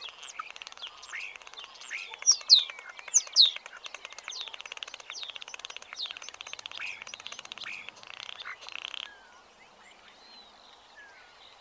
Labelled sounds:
Spotless Starling (Sturnus unicolor)
- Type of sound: song